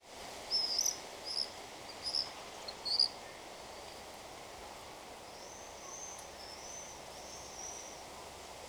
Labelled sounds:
Common Swift (Apus apus)
- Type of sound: call, flight call
- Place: Umeå stad, Västerbottens län, Sweden
- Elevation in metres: 10
- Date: 2018-07-12 18:00